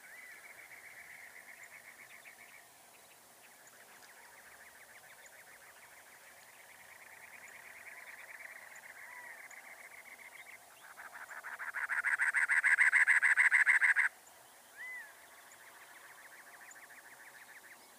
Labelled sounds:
Cactus Wren (Campylorhynchus brunneicapillus)
- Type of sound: song